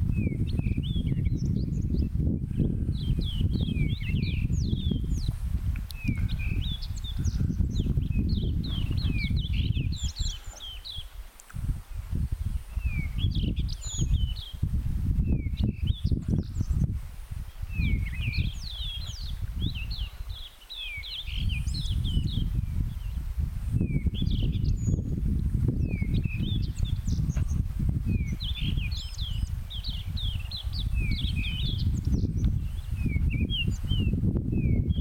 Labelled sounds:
Cape Robin-Chat (Cossypha caffra)
- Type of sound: song